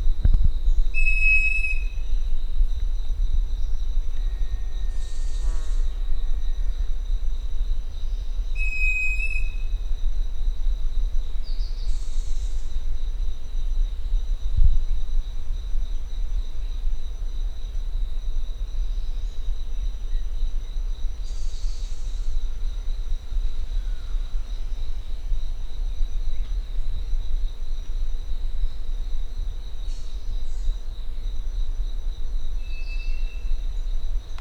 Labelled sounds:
Brown-winged Schiffornis (Schiffornis turdina)
- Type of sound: call